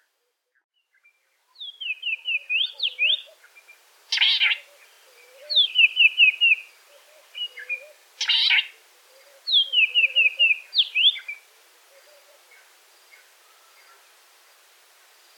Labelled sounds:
White-browed Scrub Robin (Cercotrichas leucophrys)
- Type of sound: song